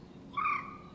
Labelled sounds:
Common Moorhen (Gallinula chloropus)
- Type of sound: call
- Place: Dahme-Spreewald (near Königs Wusterhausen), Brandenburg, Germany
- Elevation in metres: 40
- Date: 2020-07-28 07:47